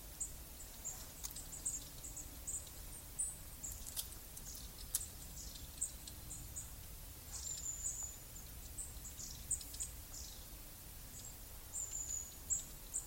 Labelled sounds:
Long-tailed Tit (Aegithalos caudatus)
- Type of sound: flight call
- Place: Heiligenberganlage, Heidelberg, Germany
- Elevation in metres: 400
- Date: 2021-11-23 11:30